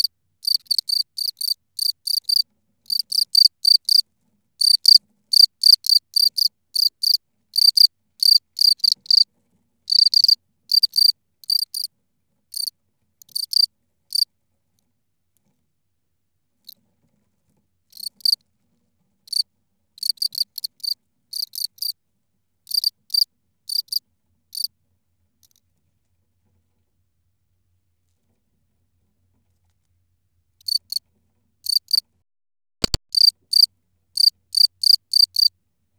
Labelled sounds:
Field Cricket (Gryllus campestris)
- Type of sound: courtship song